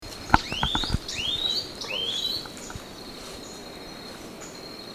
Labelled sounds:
Black-capped Foliage-gleaner (Philydor atricapillus)
- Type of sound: call, song
- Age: adult
- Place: Poço Preto trail, Iguaçu NP, Parana state, Brazil
- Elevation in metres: 220
- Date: 2022-07-06 10:02
- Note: Birding with Miguel Castelino